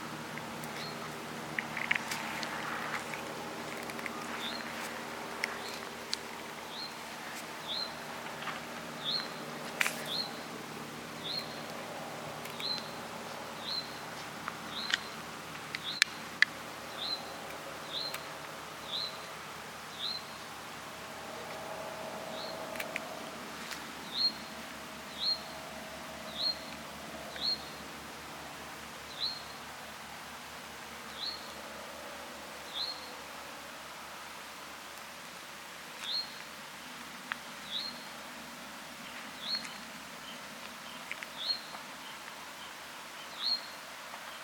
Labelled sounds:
Hutton's Vireo (Vireo huttoni)
- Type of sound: song
- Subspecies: oberholseri
- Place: Murrieta, Riverside County, California, United States
- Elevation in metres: 550
- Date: 2016-02-20 10:30